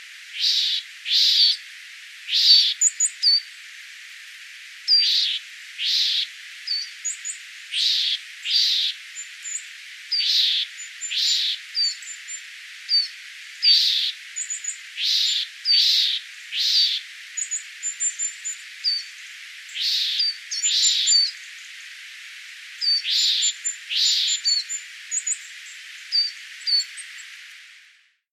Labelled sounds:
Corsican Nuthatch (Sitta whiteheadi)
- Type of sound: call
- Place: Venaco, Haute-Corse, Corse, France
- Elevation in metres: 1700
- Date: 2015-05-07 16:00